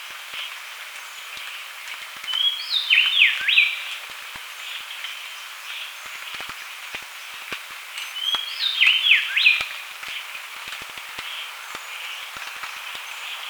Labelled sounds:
Spot-breasted Wren (Pheugopedius maculipectus)
- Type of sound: song